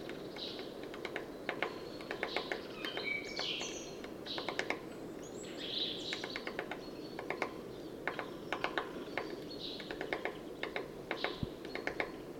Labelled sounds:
Lesser Spotted Woodpecker (Dryobates minor)